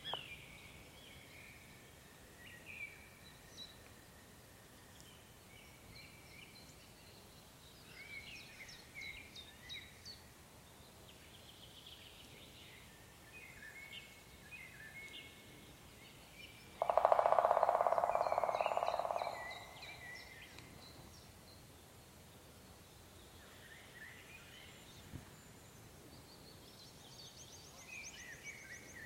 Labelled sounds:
Black Woodpecker (Dryocopus martius)
- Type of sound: drumming